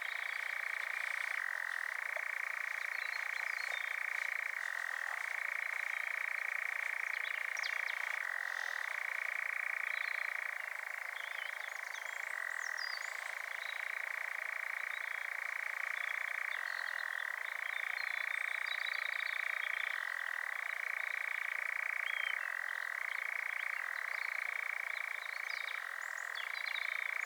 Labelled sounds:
European Nightjar (Caprimulgus europaeus)
- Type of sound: song